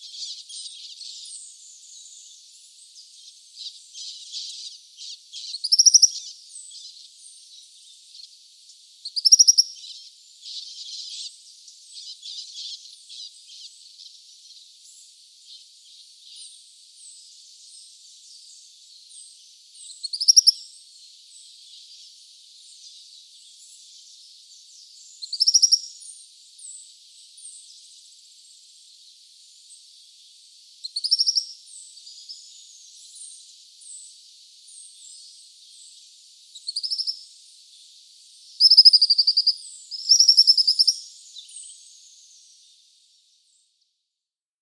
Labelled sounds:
Tropical Kingbird (Tyrannus melancholicus)
- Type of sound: song